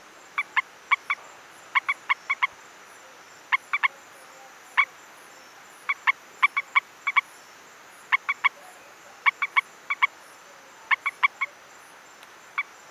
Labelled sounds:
Reddish-brown White-lipped Frog (Leptodactylus melanonotus)
- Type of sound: advertisement call
- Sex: male
- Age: adult
- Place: La Palmera (near Aguas Zarcas), San Carlos, Provincia de Alajuela, Costa Rica
- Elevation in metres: 400
- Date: 2014-08-06 21:00